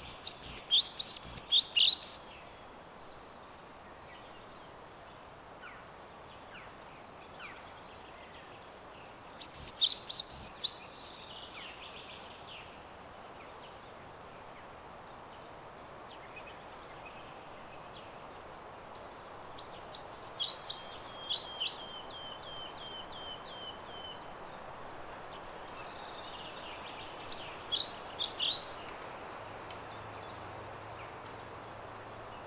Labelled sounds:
European Pied Flycatcher (Ficedula hypoleuca)
- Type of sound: song